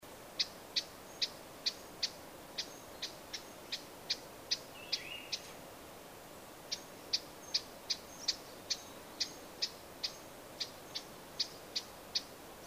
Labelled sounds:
Taiwan Bush Warbler (Locustella alishanensis)
- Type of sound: call
- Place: Alishan Township, Chiayi County, Taiwan Province, Taiwan
- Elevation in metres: 2800
- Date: 2015-06-29 06:55